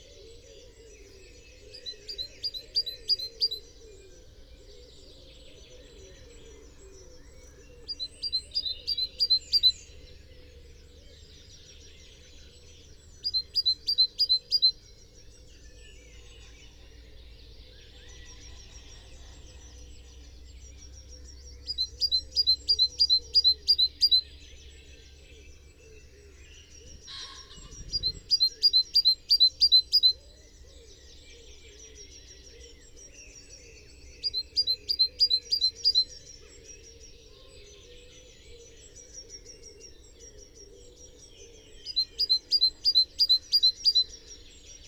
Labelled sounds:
Great Tit (Parus major)
- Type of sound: song